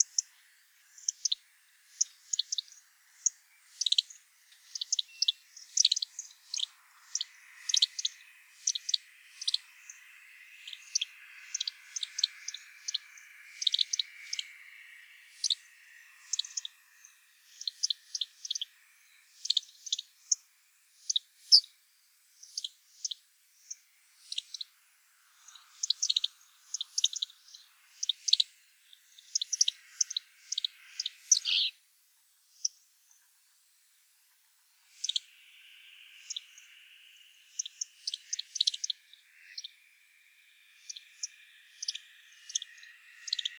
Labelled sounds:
Yellowhammer (Emberiza citrinella)